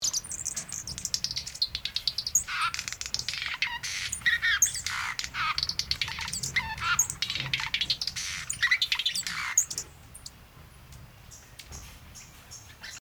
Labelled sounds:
Sparkling Violetear (Colibri coruscans)
- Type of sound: song
- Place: RNA El Dorado, Sierra de Santa Marta, Magdalena, Colombia
- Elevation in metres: 2000
- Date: 2019-10-20 13:30
- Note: About 2m away in cloud forest near hummingbird feeders